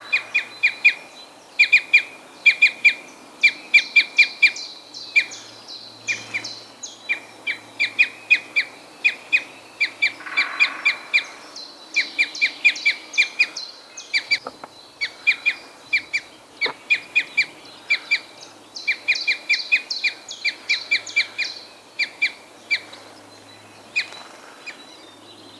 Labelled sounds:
Red Crossbill (Loxia curvirostra)
- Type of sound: call
- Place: Siebentischwald, Augsburg, Bavarian Swabia, Bavaria, Germany
- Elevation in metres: 500
- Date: 2014-03-25 09:00